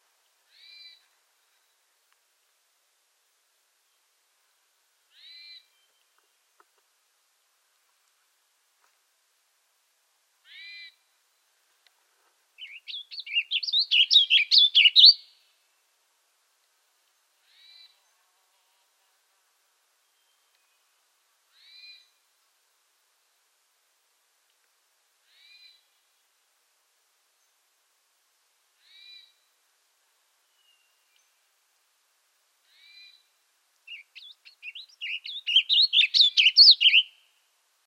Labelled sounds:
Warbling Vireo (Vireo gilvus)
- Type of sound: song